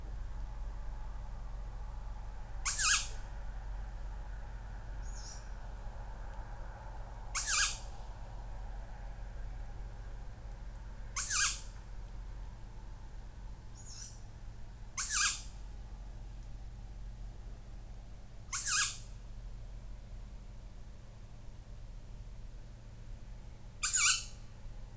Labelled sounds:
Tawny Owl (Strix aluco)
- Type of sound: call
- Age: juvenile
- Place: Ryedale District (near Helperthorpe), North Yorkshire, England, United Kingdom
- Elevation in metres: 80
- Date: 2012-07-19 23:08